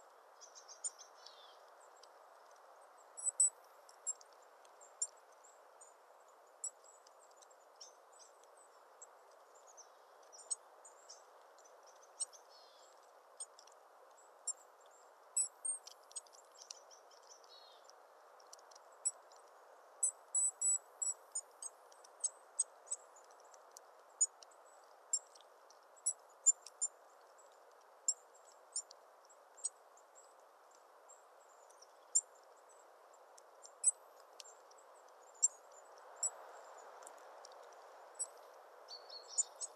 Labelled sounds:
Willow Tit (Poecile montanus)
- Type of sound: call